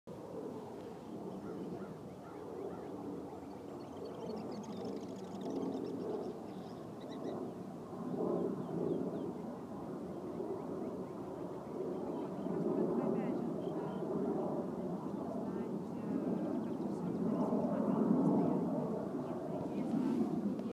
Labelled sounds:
Marsh Wren (Cistothorus palustris)
- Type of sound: song
- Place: New York, Kings County, New York, United States
- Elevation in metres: 0
- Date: 2017-03-25 12:30